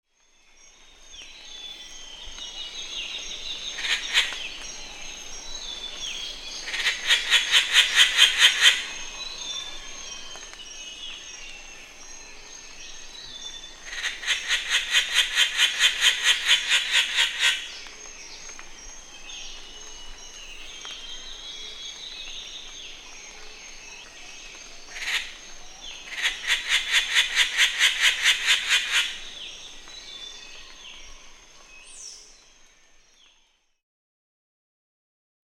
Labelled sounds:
Bornean Black Magpie (Platysmurus aterrimus)
- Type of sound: song
- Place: Danum Valley, Sabah, Borneo, Malaysia
- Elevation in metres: 300